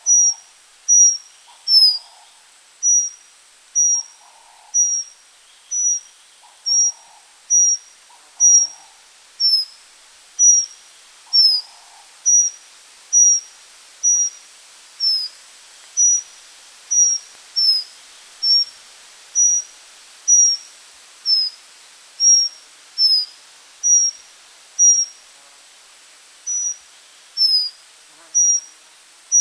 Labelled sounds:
Arnot's Chat (Myrmecocichla arnotti)
- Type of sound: call